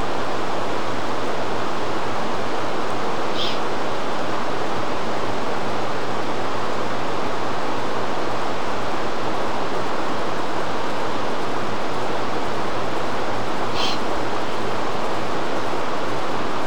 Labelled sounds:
Eurasian Eagle-Owl (Bubo bubo)
- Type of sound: begging call